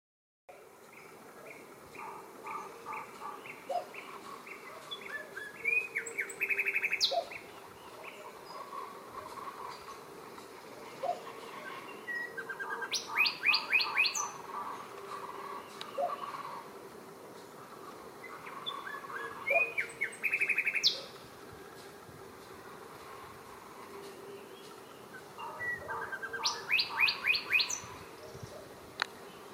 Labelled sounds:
Sinaloa Wren (Thryophilus sinaloa)
- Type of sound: song
- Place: Yelapa, Cabo Corrientes, Jalisco, Mexico
- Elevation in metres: 90
- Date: 2021-04-24 10:30